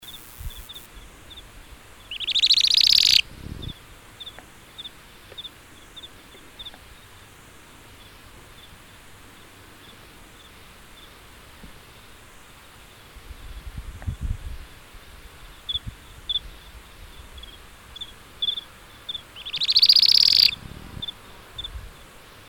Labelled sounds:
Streak-backed Canastero (Asthenes wyatti)
- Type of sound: song
- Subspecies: azuay
- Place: Loja: San Antonio de Cumbe road, Ecuador
- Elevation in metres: 2900
- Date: 1992-11-04